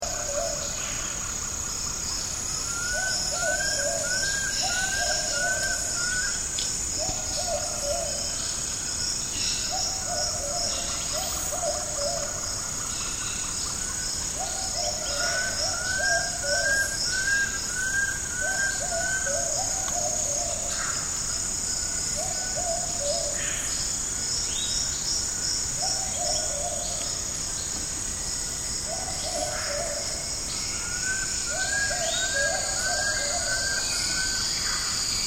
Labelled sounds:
Fasciated Antshrike (Cymbilaimus lineatus)
- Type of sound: song
- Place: Sachavacayoc Lodge, Tambopata, Peru
- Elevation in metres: 270
- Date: 2003-09-29 16:30